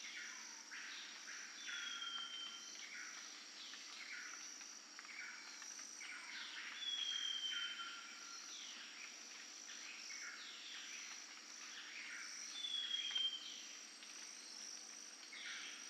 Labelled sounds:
Collared Gnatwren (Microbates collaris)
- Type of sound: song